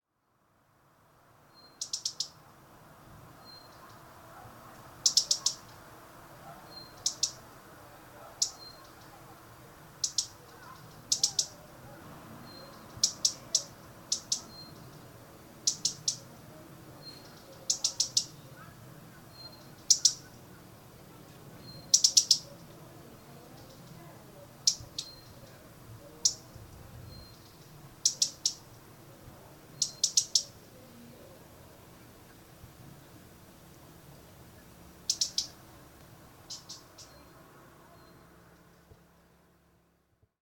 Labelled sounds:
Common Redstart (Phoenicurus phoenicurus)
- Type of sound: call
- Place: Villa Mattoni, TE, Italy
- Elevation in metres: 260
- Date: 2022-06-25 20:30
- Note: Almost dark, calling nearby wooden nest box with youngster inside, couldn't see if it was the male or the female